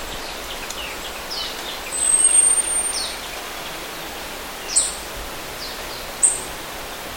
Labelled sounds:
Timor Stubtail (Urosphena subulata)
- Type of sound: call
- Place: Roti Island, Indonesia
- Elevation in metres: 10
- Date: 2015-07-11 08:00